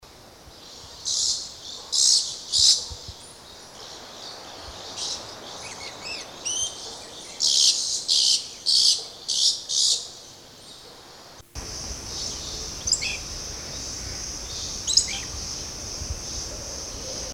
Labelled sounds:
Cardinal Lory (Pseudeos cardinalis)
- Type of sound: call
- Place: Ranongga, Western Province, Solomon Islands
- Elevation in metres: 10
- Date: 2006-12-13 18:30
- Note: Tape ref. B 58-60, 61-62